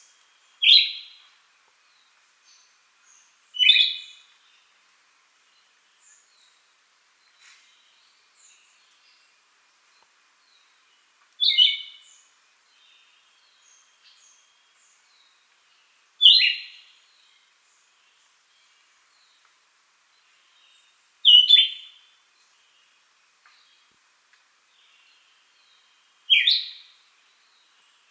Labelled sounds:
Andean Solitaire (Myadestes ralloides)
- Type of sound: song